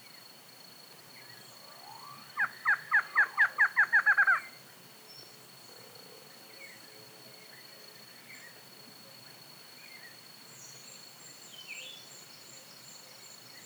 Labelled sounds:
Bar-crested Antshrike (Thamnophilus multistriatus)
- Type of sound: song